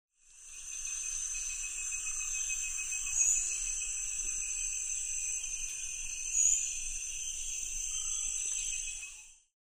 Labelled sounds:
White-bellied Kingfisher (Corythornis leucogaster)